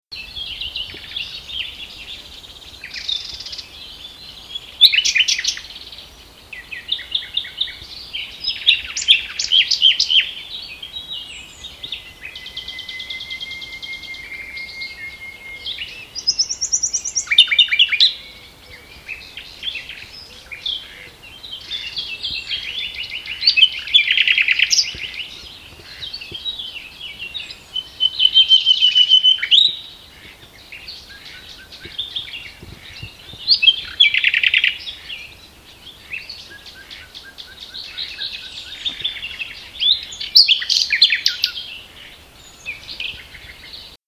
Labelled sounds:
Common Nightingale (Luscinia megarhynchos)
- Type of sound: song
- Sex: male
- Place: Le Teich, Gironde, Aquitaine, France
- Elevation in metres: 0
- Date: 2013-05-27 10:30
- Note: Two singing birds separated by small pool. Marshy vegetation in a delta, small willow trees and reeds. Birds perched in willow trees, one above the track and the other on the opposite side of the pool